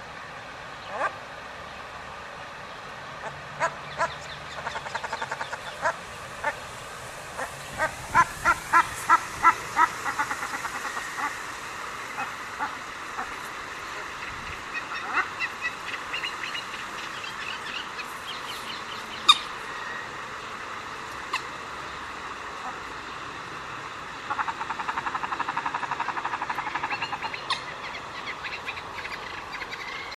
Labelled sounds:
Common Shelduck (Tadorna tadorna)
- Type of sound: call